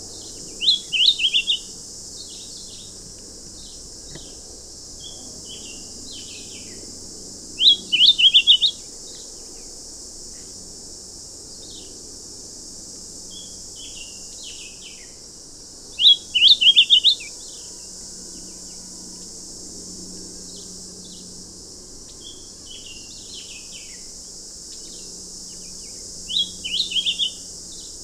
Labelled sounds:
Blue Bunting (Cyanocompsa parellina)
- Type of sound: song
- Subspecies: parellina
- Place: Chemuyil predio el venado Tulum, Quintana Roo, Mexico
- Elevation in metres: 10
- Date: 2018-06-28 08:00